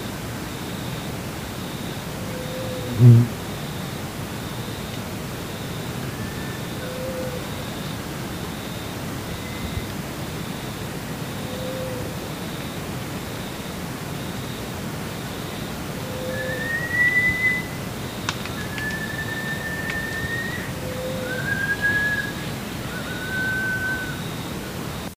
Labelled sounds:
Eastern Striolated Puffbird (Nystalus striolatus)
- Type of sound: song